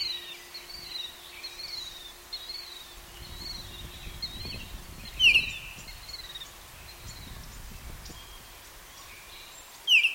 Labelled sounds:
Baltimore Oriole (Icterus galbula)
- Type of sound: song